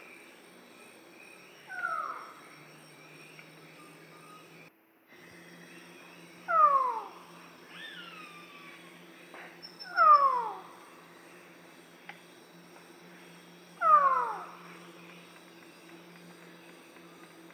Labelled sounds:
Collared Forest Falcon (Micrastur semitorquatus)